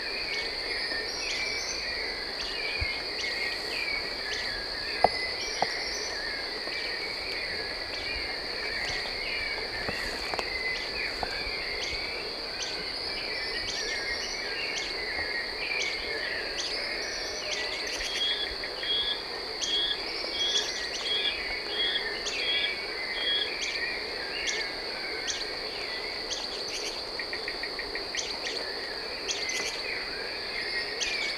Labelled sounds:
Coopmans's Elaenia (Elaenia brachyptera)